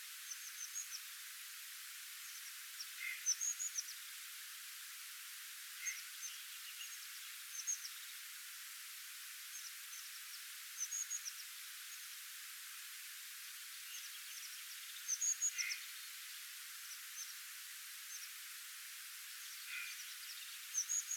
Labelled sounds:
European Crested Tit (Lophophanes cristatus)
- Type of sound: song